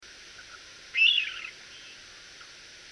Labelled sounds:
Water Rail (Rallus aquaticus)
- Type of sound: flight call
- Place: Kallerö, Östhammar, Uppland, Sweden
- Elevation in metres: 10
- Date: 2015-04-10 03:00
- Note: Single bird migrating at night